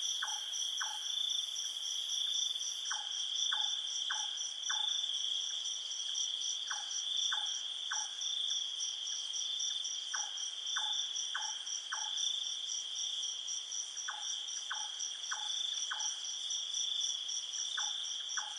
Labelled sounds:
Large-tailed Nightjar (Caprimulgus macrurus)
- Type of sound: song